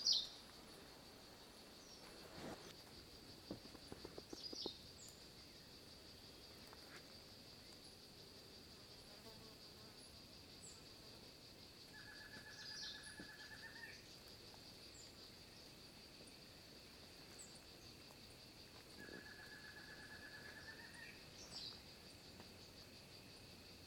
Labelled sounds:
Lesser Greenlet (Pachysylvia decurtata)
- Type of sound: call